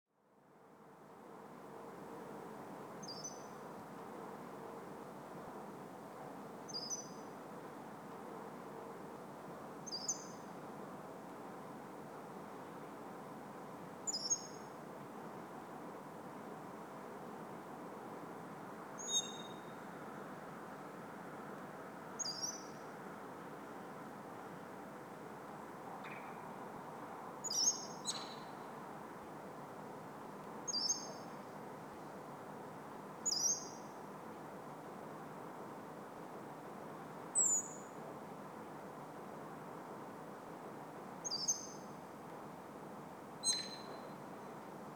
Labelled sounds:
Chinese Blackbird (Turdus mandarinus)
- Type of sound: call, dawn song, imitation, song, wing beats
- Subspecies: mandarinus
- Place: Tianlin Community, Shanghai, China
- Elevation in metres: 10
- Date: 2023-12-03 06:18